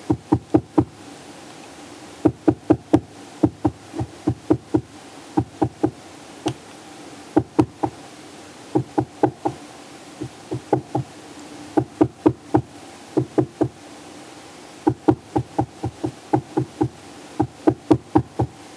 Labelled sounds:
Black Woodpecker (Dryocopus martius)
- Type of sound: drumming